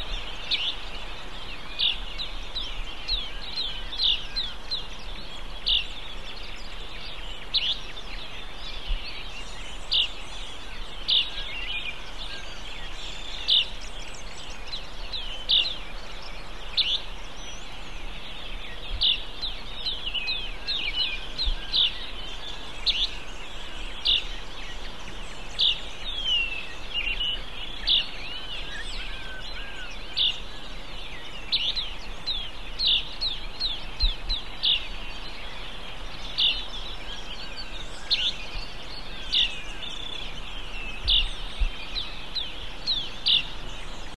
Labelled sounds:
Tooth-billed Tanager (Piranga lutea)
- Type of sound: song